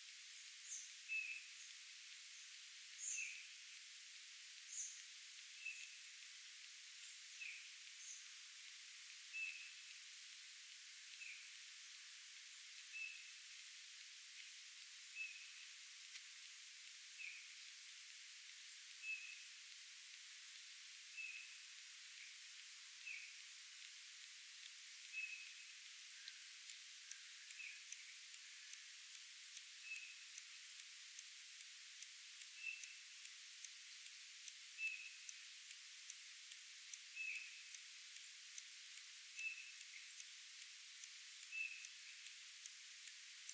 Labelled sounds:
Eurasian Bullfinch (Pyrrhula pyrrhula)
- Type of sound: call